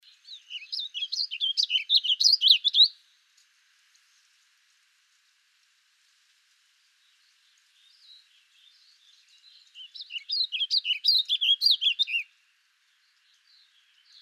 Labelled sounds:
Warbling Vireo (Vireo gilvus)
- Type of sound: song
- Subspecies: brewsteri
- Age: adult
- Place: Kingston Canyon, Toiyabe Range, Nevada, United States
- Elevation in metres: 2200
- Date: 2018-06-05 18:52
- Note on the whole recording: singing from inside riparian willow thickets, counter-singing to two others; individual no 2 recorded on this date